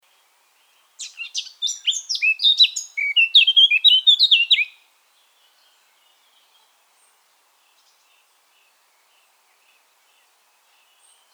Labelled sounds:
Eurasian Blackcap (Sylvia atricapilla)
- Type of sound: song
- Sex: male
- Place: Arrondissement de Clermont-Ferrand (near Royat), Puy-de-Dôme, Auvergne-Rhône-Alpes, France
- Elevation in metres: 480
- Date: 2020-05-24 09:00